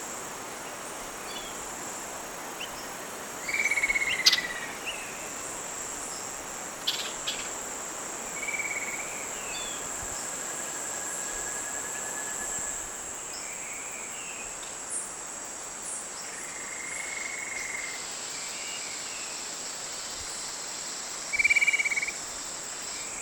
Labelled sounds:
Spot-crowned Antvireo (Dysithamnus puncticeps)
- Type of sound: song